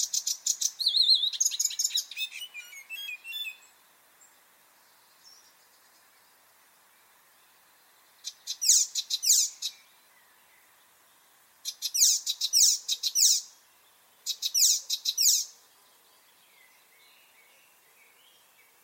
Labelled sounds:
Icterine Warbler (Hippolais icterina)
- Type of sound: song